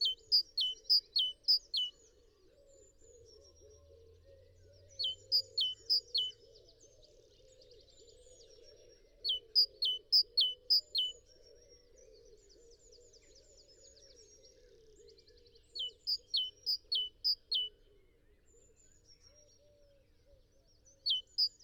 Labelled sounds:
Great Tit (Parus major)
- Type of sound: song